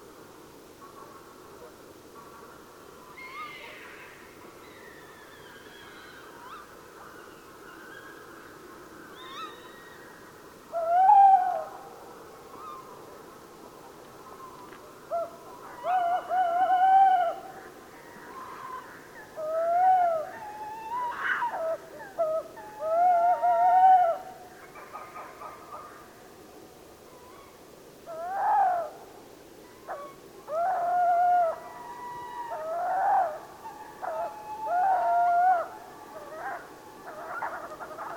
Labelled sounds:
Tawny Owl (Strix aluco)